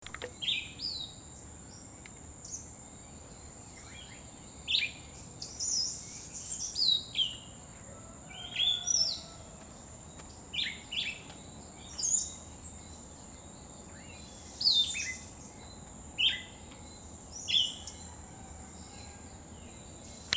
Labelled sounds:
Brown Trembler (Cinclocerthia ruficauda)
- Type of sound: song
- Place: Petit Bourg, Petit-Bourg, Basse-Terre, France
- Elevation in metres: 110
- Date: 2015-10-28 07:30